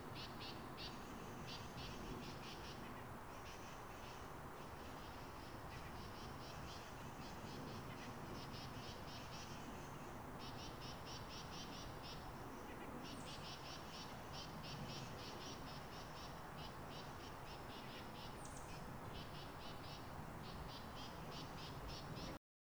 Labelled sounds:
Tufted Titmouse (Baeolophus bicolor)
- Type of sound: call